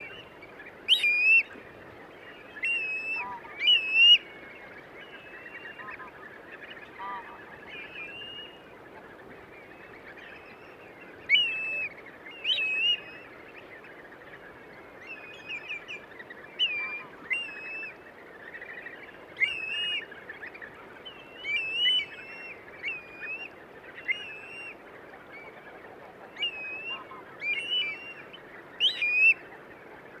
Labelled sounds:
Grey Plover (Pluvialis squatarola)
- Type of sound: call
- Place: Snettisham RSPB Reserve, Norfolk, England, United Kingdom
- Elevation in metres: 0
- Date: 2017-10-08 06:00